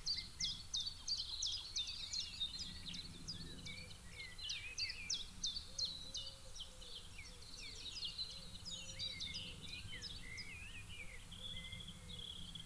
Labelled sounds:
Common Chiffchaff (Phylloscopus collybita)
- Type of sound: song